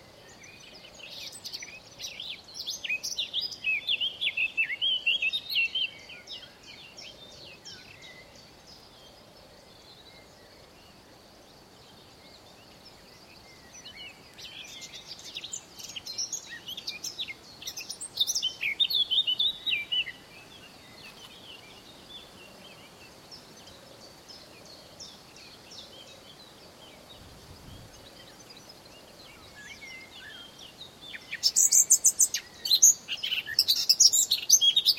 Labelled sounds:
Eurasian Blackcap (Sylvia atricapilla)
- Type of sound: song